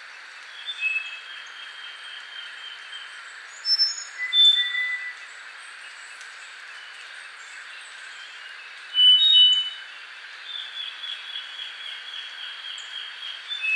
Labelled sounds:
Black-faced Solitaire (Myadestes melanops)
- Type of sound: song